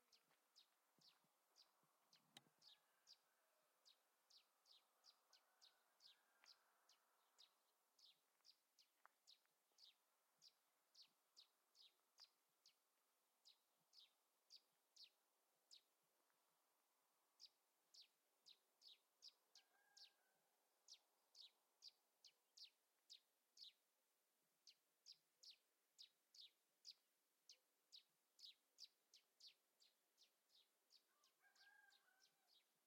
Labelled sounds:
Dead Sea Sparrow (Passer moabiticus)
- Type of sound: call
- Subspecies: moabiticus
- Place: Uğurcuk Köyü, Birecik, Şanlıurfa, Turkey
- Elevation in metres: 380
- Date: 2011-07-26 16:00